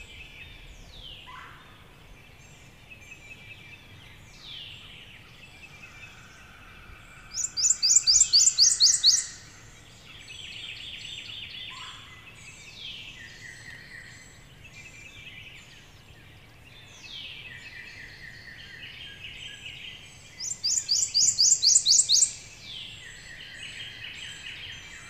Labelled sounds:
Prothonotary Warbler (Protonotaria citrea)
- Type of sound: song